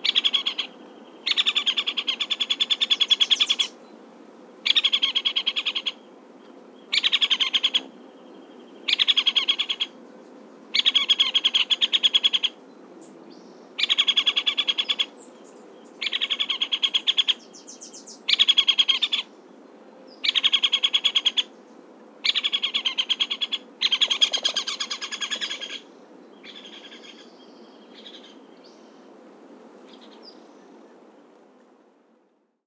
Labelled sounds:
Hairy Woodpecker (Leuconotopicus villosus)
- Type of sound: call